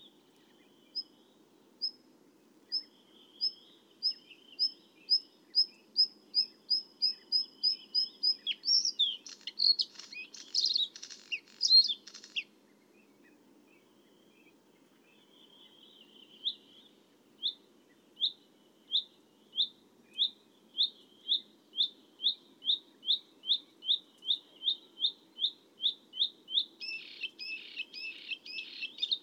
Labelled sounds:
Bluethroat (Luscinia svecica)
- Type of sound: song